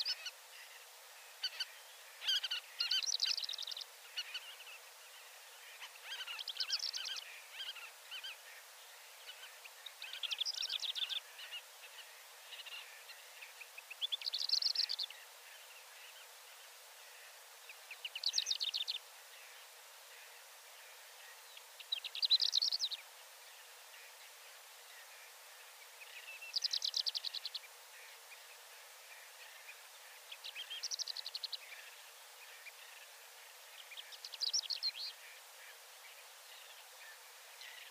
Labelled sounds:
Greater Short-toed Lark (Calandrella brachydactyla)
- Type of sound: call